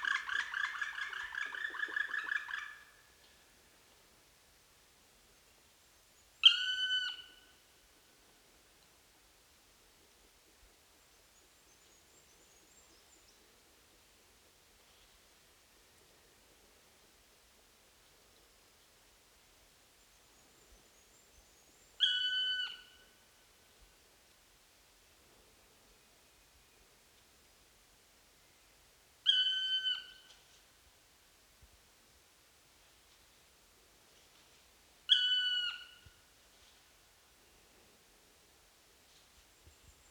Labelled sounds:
Black Woodpecker (Dryocopus martius)